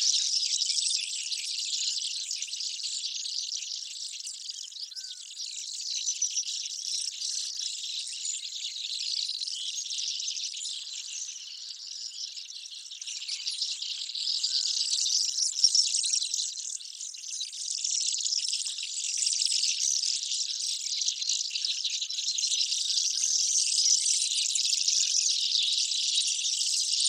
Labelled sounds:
Brewer's Sparrow (Spizella breweri)